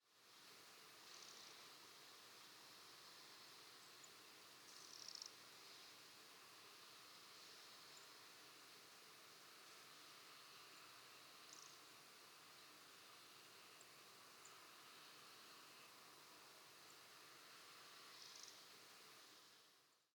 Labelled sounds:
Mistle Thrush (Turdus viscivorus)
- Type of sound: nocturnal flight call
- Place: El Baix Camp (near Riudecols), Tarragona, Catalunya, Spain
- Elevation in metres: 320
- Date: 2022-10-18 06:30